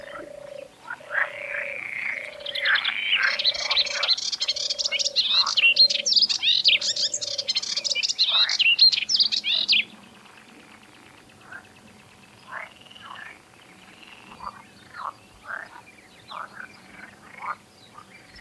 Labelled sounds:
Melodious Warbler (Hippolais polyglotta)
- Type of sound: song
- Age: adult
- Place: Arrondissement du Blanc (near Saint-Michel-en-Brenne), Indre, Centre-Val de Loire, France
- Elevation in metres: 90
- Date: 2022-05-27 09:30